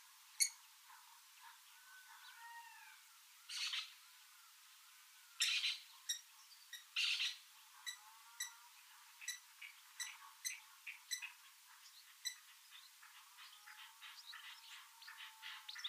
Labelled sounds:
Common Kestrel (Falco tinnunculus)